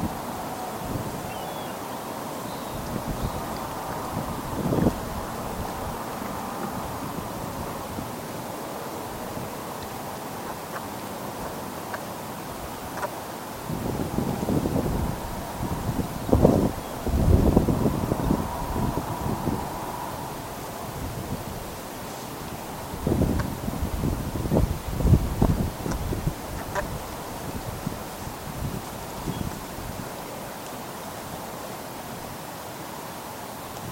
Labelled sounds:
Brant Goose (Branta bernicla)